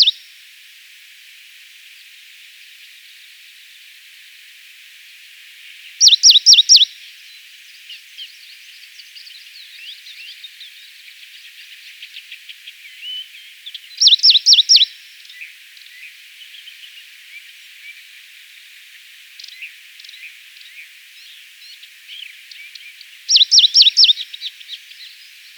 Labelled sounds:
Dusky Warbler (Phylloscopus fuscatus)
- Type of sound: song